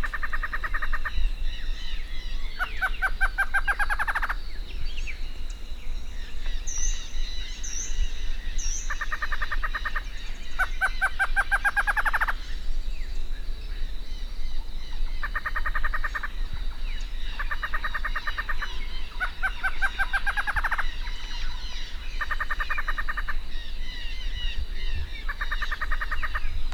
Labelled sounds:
Planalto Slaty Antshrike (Thamnophilus pelzelni)